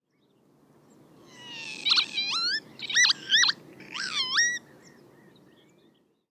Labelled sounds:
Northern Lapwing (Vanellus vanellus)
- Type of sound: song
- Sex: male
- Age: adult
- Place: Daviaud - La Croix Givrand, France
- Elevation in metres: 0
- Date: 2023-04-19 09:18